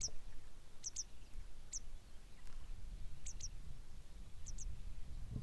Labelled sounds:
Grey Wagtail (Motacilla cinerea)
- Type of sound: call, flight call
- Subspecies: patriciae
- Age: adult
- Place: Caldeira de Guilherme Moniz, Angra do Heroísmo, Azores, Portugal
- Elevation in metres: 480
- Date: 2023-04-12 20:00